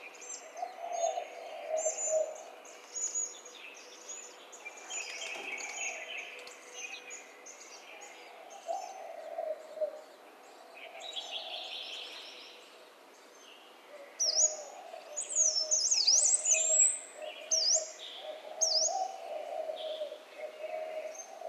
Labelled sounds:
Yellow-browed Warbler (Phylloscopus inornatus)